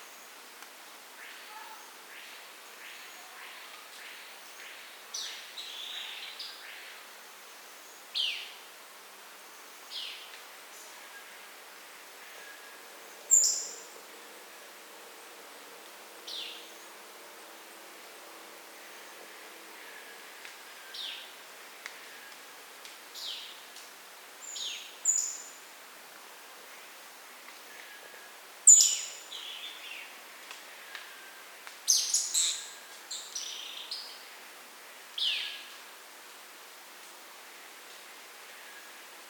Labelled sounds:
Golden-headed Manakin (Ceratopipra erythrocephala)
- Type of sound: song